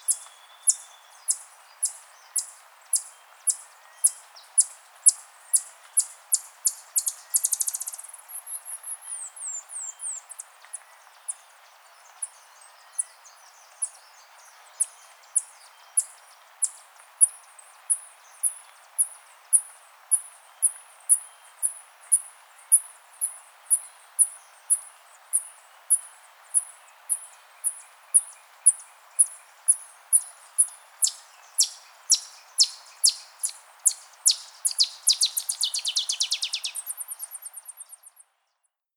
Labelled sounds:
Common Bush Tanager (Chlorospingus flavopectus)
- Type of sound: song